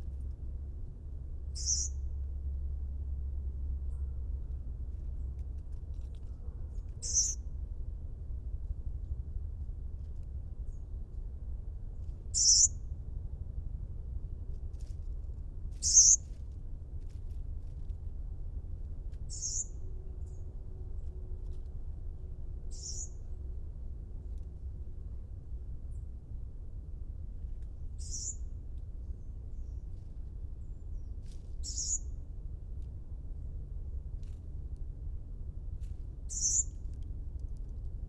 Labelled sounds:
Golden-browed Warbler (Basileuterus belli)
- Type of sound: call